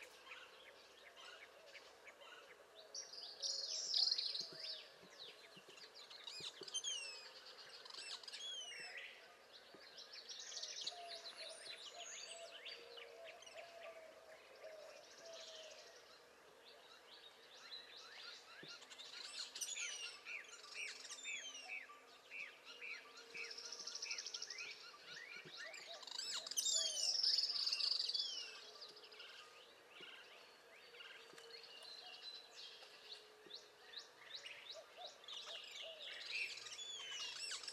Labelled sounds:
Rose-throated Becard (Pachyramphus aglaiae)
- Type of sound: call